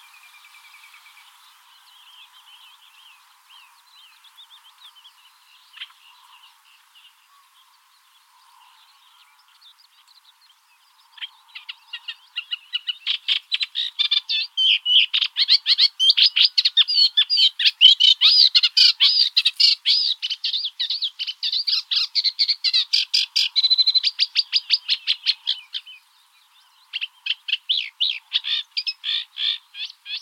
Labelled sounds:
Eurasian Reed Warbler (Acrocephalus scirpaceus)
- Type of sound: song